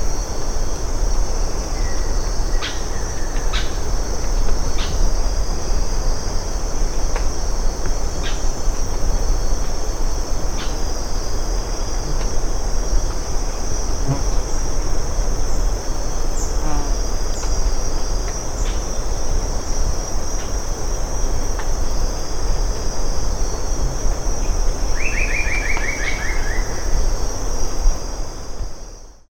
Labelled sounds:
Red-billed Scythebill (Campylorhamphus trochilirostris)
- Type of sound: song